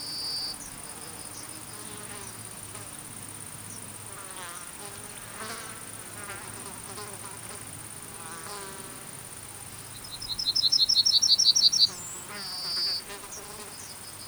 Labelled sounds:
Yellowhammer (Emberiza citrinella)